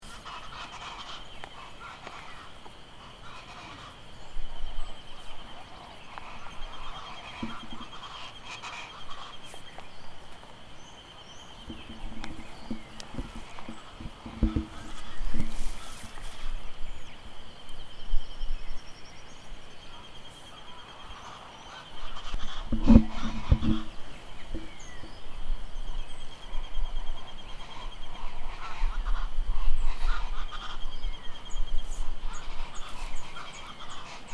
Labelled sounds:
Colombian Chachalaca (Ortalis columbiana)
- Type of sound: song
- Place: Heliconia, Antioquia, Colombia
- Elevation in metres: 1900
- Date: 2017-06-28 07:30
- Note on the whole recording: Probably same group as XC437271, but from 100 meters from that recording. Same habitat conditions